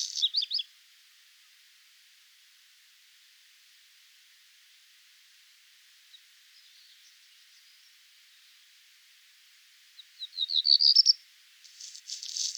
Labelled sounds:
Black Redstart (Phoenicurus ochruros)
- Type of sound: song